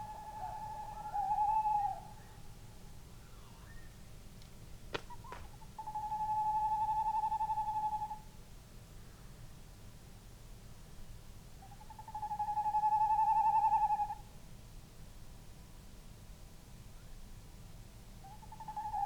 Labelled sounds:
Tawny Owl (Strix aluco)